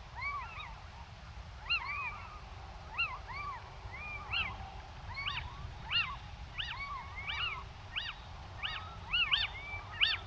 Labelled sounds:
Little Owl (Athene noctua)
- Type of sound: call